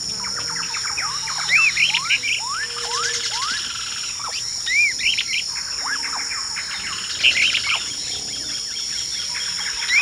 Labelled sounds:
Large Elaenia (Elaenia spectabilis)
- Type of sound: song